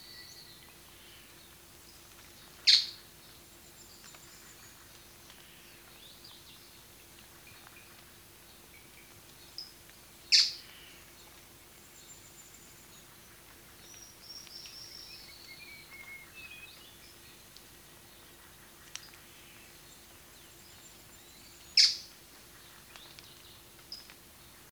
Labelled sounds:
Flammulated Treehunter (Thripadectes flammulatus)
- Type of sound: call